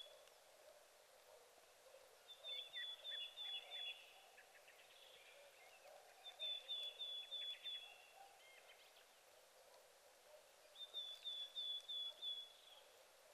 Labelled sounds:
Willow Tit (Poecile montanus)
- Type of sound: song